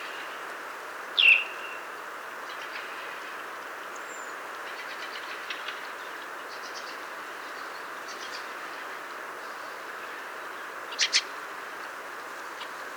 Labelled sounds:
Ring Ouzel (Turdus torquatus)
- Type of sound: song